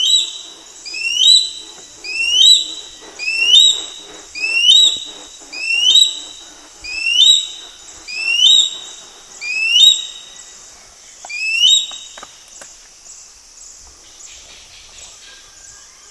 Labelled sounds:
Variable Goshawk (Accipiter hiogaster)
- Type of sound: call